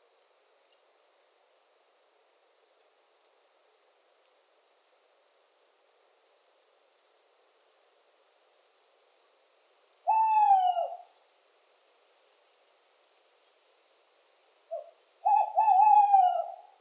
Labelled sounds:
Tawny Owl (Strix aluco)
- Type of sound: song